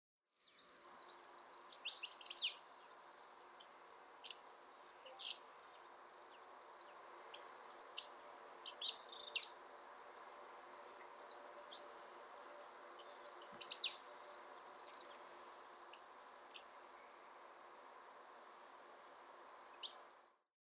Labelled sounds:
Goldcrest (Regulus regulus)
- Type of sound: call, song
- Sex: female, male
- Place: Furnes, Hosbjor, county of Hedmark, Norway
- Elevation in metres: 420
- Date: 2014-03-05 14:30